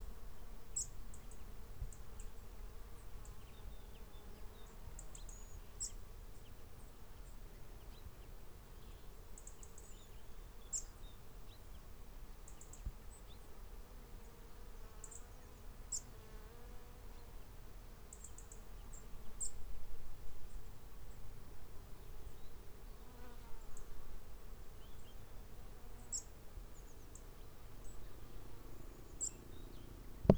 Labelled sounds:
European Robin (Erithacus rubecula)
- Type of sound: call
- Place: Mioto, Portugal
- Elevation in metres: 170
- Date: 2022-09-27 10:53